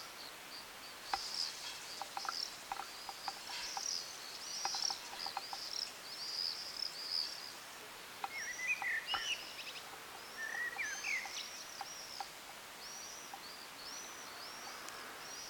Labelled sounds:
Common Swift (Apus apus)